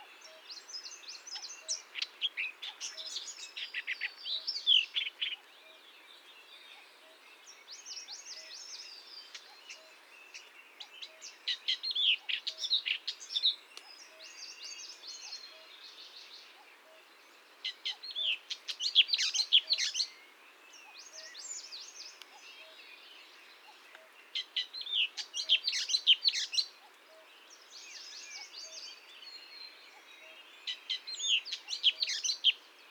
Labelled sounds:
Blunt-winged Warbler (Acrocephalus concinens)